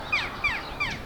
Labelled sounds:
Western Jackdaw (Coloeus monedula)
- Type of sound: call
- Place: Gedser, Danmarksgade, Denmark
- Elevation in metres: 8
- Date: 2017-05-21 07:42
- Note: Volume increase applied. Flyby and call